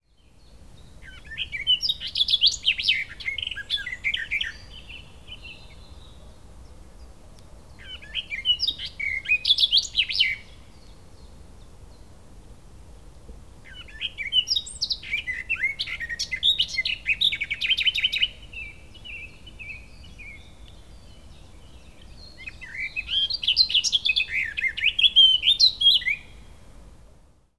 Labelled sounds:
Garden Warbler (Sylvia borin)
- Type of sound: song
- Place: Gmina Sobótka (near Sobótka), wrocławski, Lower Silesian Voivodeship, Poland
- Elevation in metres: 400
- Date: 2022-07-07 08:00